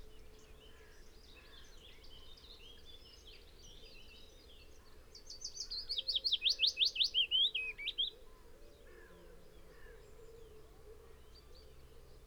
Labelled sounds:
Willow Warbler (Phylloscopus trochilus)
- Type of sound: song